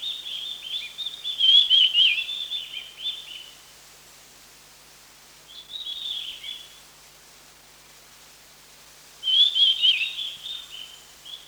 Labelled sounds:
Mountain Wren-Babbler (Gypsophila crassa)
- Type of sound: song